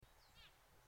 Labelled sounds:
Black-vented Oriole (Icterus wagleri)
- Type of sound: call
- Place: San Agustín Tetlama, Temixco Municipality, Morelos, Mexico
- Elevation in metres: 1300
- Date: 2021-12-15 08:30